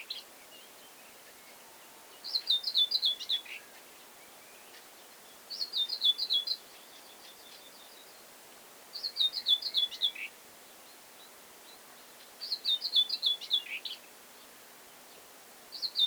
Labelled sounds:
Common Whitethroat (Curruca communis)
- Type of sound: song